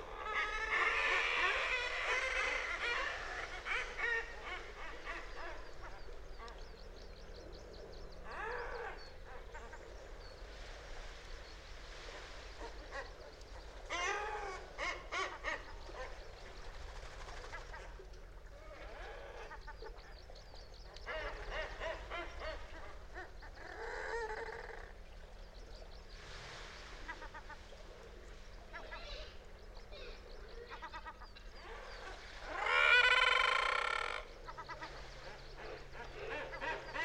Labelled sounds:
Common Murre (Uria aalge)
- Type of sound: call